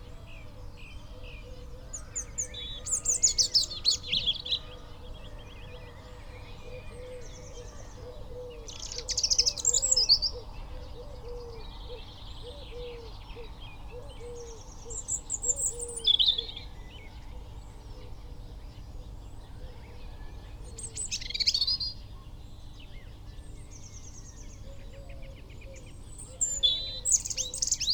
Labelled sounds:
European Robin (Erithacus rubecula)
- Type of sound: song